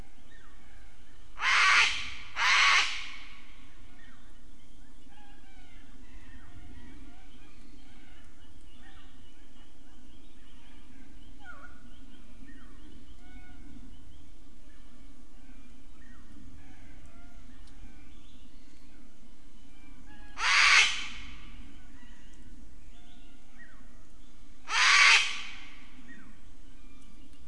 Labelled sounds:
Sulphur-crested Cockatoo (Cacatua galerita)
- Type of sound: call
- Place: K10, Kakadu, West Arnhem Shire, Northern Territory, Australia
- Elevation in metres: 40
- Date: 2018-05-02 06:50
- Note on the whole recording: Harsh calls, perhaps alarm